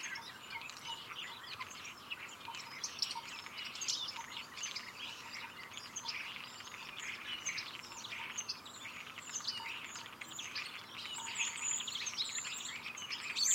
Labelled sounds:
Common Starling (Sturnus vulgaris)